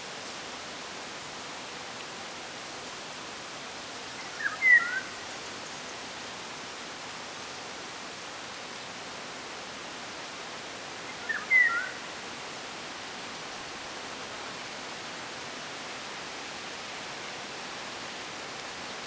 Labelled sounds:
Eurasian Golden Oriole (Oriolus oriolus)
- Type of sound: song